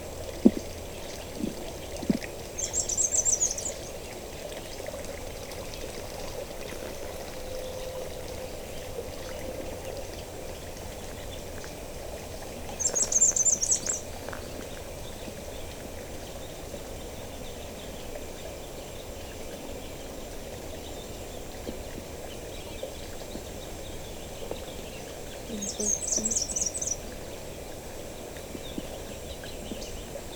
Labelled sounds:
Cinnamon-bellied Flowerpiercer (Diglossa baritula)
- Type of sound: song
- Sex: male
- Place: Botanical Garden UNAM, Mexico
- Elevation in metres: 2300
- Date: 2021-02-09 07:00
- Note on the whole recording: Mic, parabólico MA1Len 13" en TASCAM DR-40X